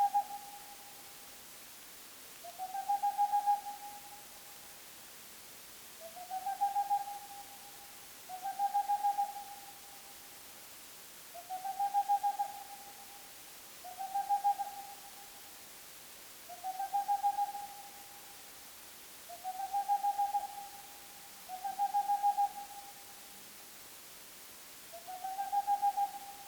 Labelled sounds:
Boreal Owl (Aegolius funereus)